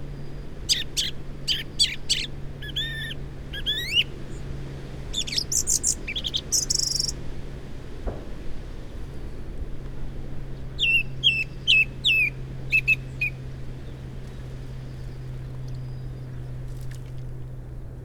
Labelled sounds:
Song Thrush (Turdus philomelos)
- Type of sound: song